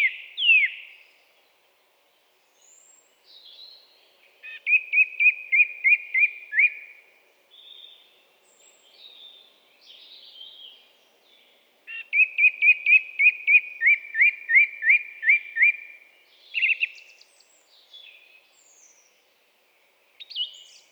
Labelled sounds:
Song Thrush (Turdus philomelos)
- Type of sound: song